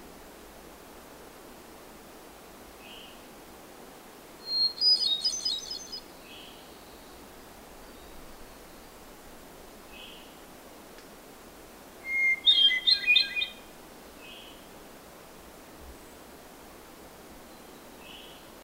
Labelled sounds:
Hermit Thrush (Catharus guttatus)
- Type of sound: song